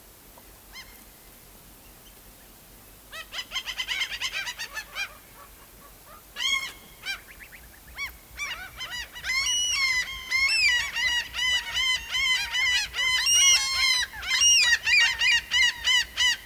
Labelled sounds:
Common Gull (Larus canus)